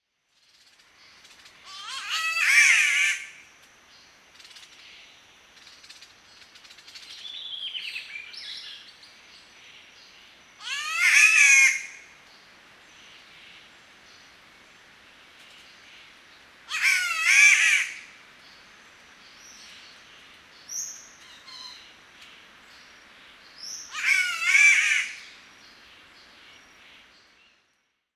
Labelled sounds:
Spotted Catbird (Ailuroedus maculosus)
- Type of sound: song
- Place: Evelyn, Tablelands Regional, Queensland, Australia
- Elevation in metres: 1200
- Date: 2017-01-23 20:00